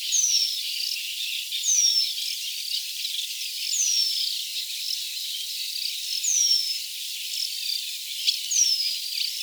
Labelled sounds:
Eurasian Penduline Tit (Remiz pendulinus)
- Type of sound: call
- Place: NP Hortobagy, Hungary
- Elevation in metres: 80
- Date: 2012-06-12 10:10